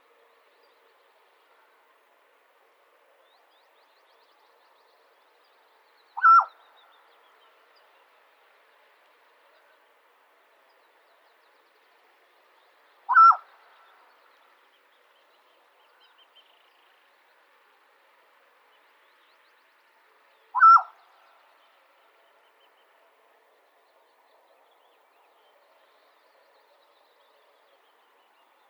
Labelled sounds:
Mountain Quail (Oreortyx pictus)
- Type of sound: song